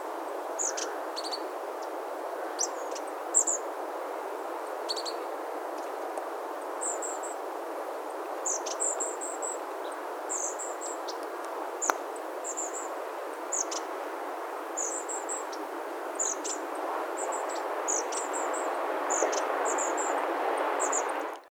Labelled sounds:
Mexican Chickadee (Poecile sclateri)
- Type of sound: call